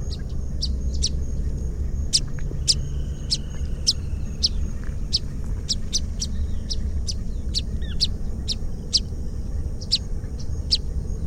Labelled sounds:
American Yellow Warbler (Setophaga aestiva)
- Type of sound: call